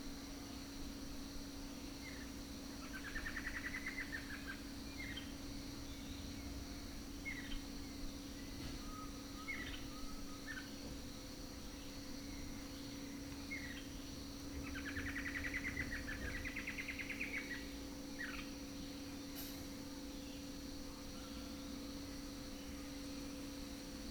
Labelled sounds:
Large-billed Antwren (Herpsilochmus longirostris)